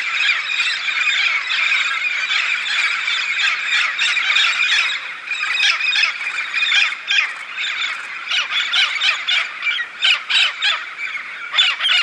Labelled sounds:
Red-spectacled Amazon (Amazona pretrei)
- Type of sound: flight call